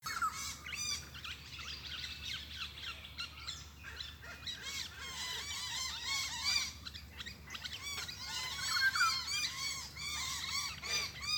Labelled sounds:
Noisy Miner (Manorina melanocephala)
- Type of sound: call
- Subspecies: melanocephala
- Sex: female, male
- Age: adult
- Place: Aspley, Brisbane City, Queensland, Australia
- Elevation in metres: 30
- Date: 2020-06-01 10:44
- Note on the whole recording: noisy flock interaction